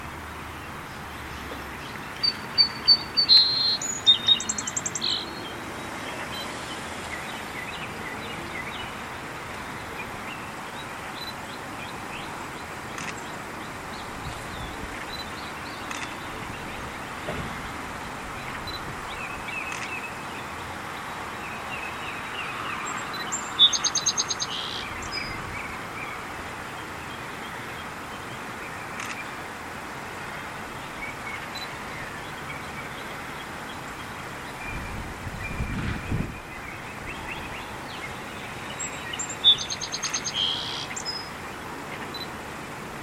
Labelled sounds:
Song Sparrow (Melospiza melodia)
- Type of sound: song
- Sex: male
- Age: adult
- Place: Green Township (near Cincinnati), Hamilton County, Ohio, United States
- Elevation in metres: 260
- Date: 2023-04-05 08:04
- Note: Bird singing from shrub on other side of fence in neighbor's backyard